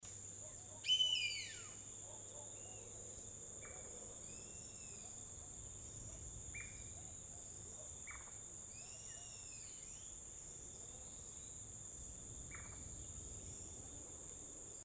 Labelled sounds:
Grey-lined Hawk (Buteo nitidus)
- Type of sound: call
- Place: Santa Marta, Magdalena, Colombia
- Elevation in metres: 10
- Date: 2017-10-01 06:00